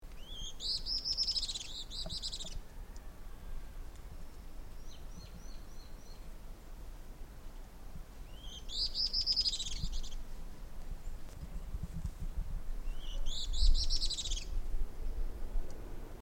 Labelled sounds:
Rusty-fronted Canastero (Asthenes ottonis)
- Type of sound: call
- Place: Cusco city, Peru
- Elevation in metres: 3300
- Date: 2011-11-08 10:45